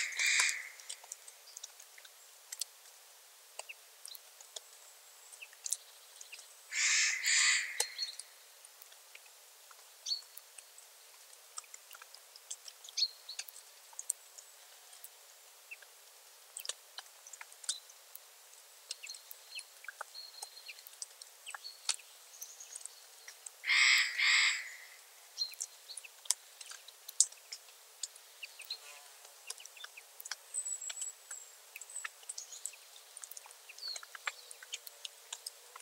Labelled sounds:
Spotted Nutcracker (Nucifraga caryocatactes)
- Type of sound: call